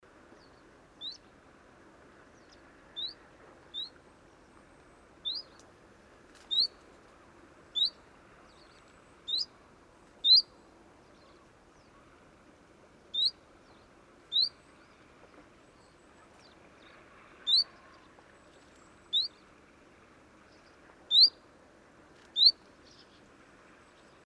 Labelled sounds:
Common Chiffchaff (Phylloscopus collybita)
- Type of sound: call
- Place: Helsinki, Helsinki, Uusimaa, Finland
- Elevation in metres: 3
- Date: 2013-09-07 06:00
- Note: This is the typical call of Chiffchaff used this year (in Southern Finland and Northern Estonia)